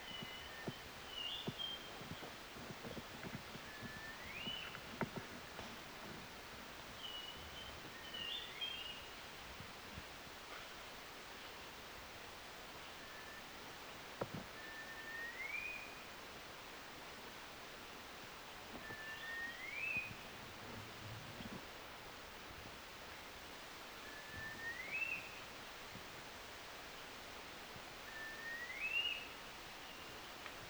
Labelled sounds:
Yucatan Flycatcher (Myiarchus yucatanensis)
- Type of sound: call